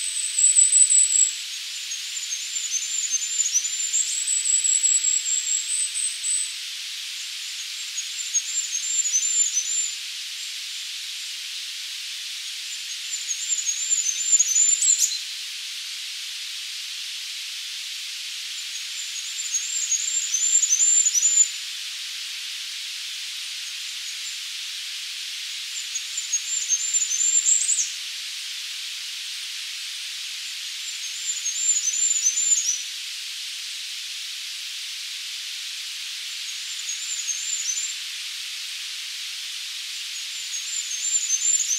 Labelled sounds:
Goldcrest (Regulus regulus)
- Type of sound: song